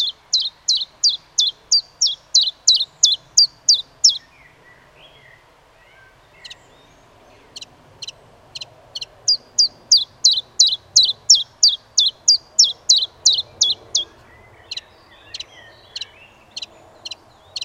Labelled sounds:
Common Chiffchaff (Phylloscopus collybita)
- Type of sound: song